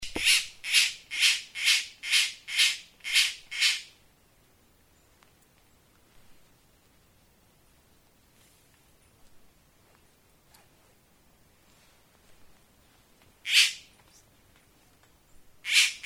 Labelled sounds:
Beautiful Jay (Cyanolyca pulchra)
- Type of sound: call
- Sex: male
- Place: Reserva Natural Mesenia - Paramillo, Colombia
- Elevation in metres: 2415
- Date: 2013-07-13 14:30